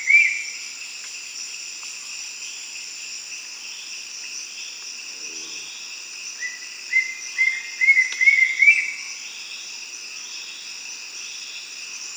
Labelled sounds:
Bright-rumped Attila (Attila spadiceus)
- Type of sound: song